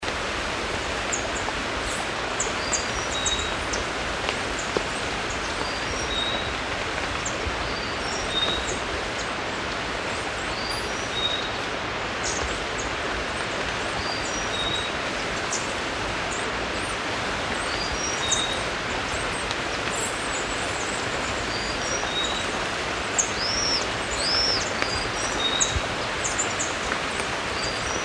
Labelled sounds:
Yellow-whiskered Bush Tanager (Chlorospingus parvirostris)
- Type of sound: call
- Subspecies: huallagae
- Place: Zamora-Chinchipe: Reserva Tapichalaca, near Q. Cristopher Parson, Ecuador
- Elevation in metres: 2000
- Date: 2004-02-09 09:20
- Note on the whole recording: In mixed-species flock. Tall humid forest